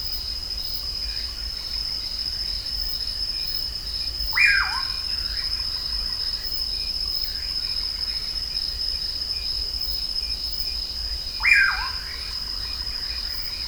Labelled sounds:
Pauraque (Nyctidromus albicollis)
- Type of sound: song